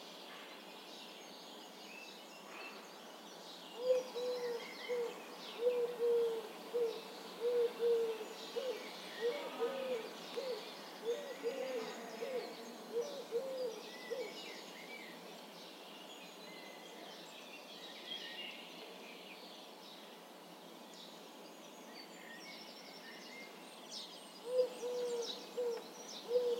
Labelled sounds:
Eurasian Collared Dove (Streptopelia decaocto)